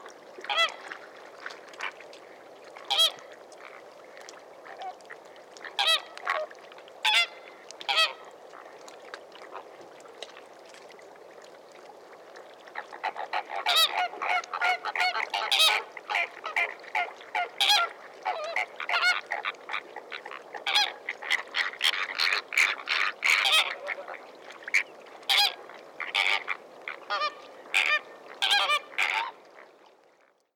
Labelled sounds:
Greater Flamingo (Phoenicopterus roseus)
- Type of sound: call